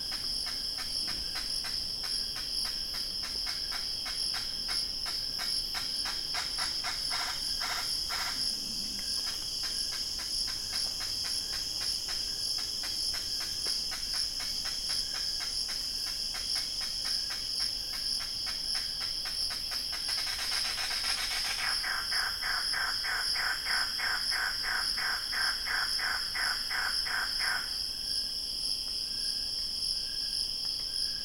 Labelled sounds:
Mount Kupe Bushshrike (Chlorophoneus kupeensis)
- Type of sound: song